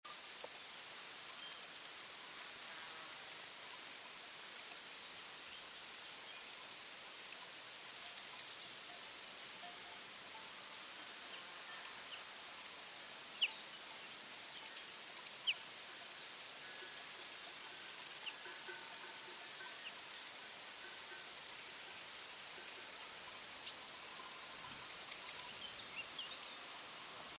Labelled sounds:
Cirl Bunting (Emberiza cirlus)
- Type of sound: call
- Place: above Desolu, Sardegna, Italy
- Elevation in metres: 1200
- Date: 2018-08-04